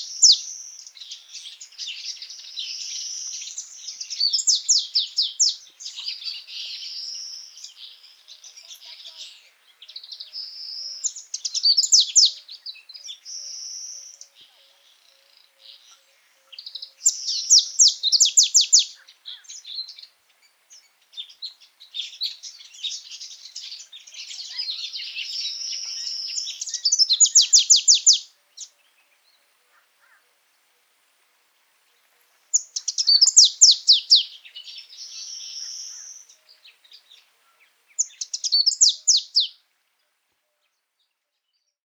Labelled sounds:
Variable Sunbird (Cinnyris venustus)
- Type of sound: song